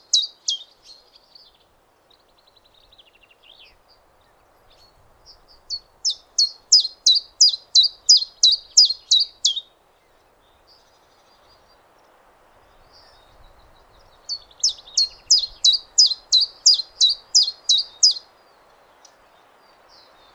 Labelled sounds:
Common Chiffchaff (Phylloscopus collybita)
- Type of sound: song